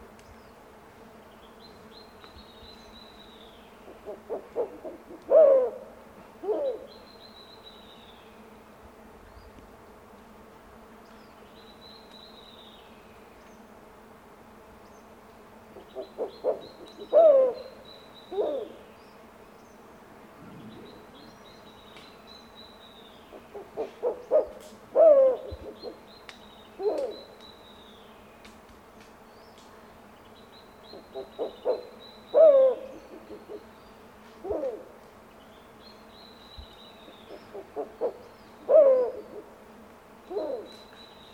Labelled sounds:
Rufous-banded Owl (Strix albitarsis)
- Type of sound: song